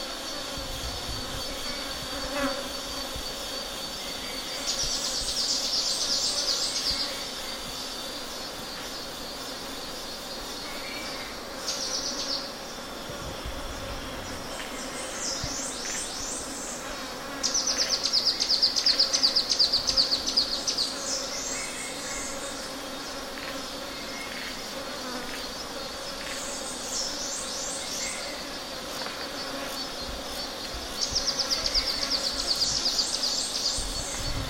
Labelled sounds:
Orange-bellied Antwren (Terenura sicki)
- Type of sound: song